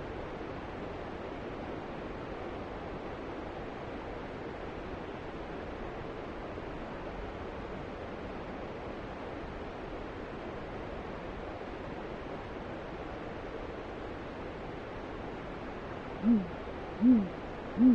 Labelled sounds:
Great Grey Owl (Strix nebulosa)
- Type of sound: song